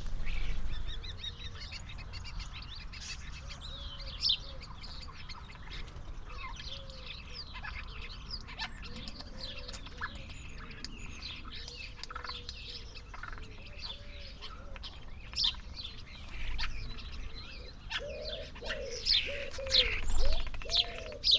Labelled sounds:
Common Starling (Sturnus vulgaris)